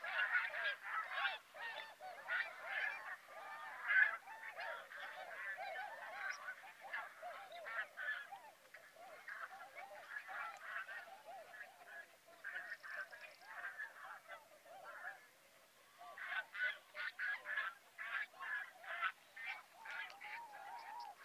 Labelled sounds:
Tundra Swan (Cygnus columbianus)